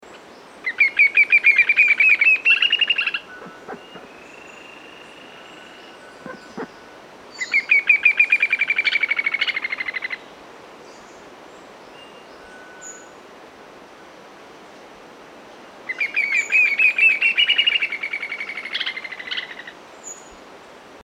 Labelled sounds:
Dusky Antbird (Cercomacroides tyrannina)
- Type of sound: song
- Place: Mucajaí, State of Roraima, Brazil
- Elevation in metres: 950
- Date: 2019-02-17 07:00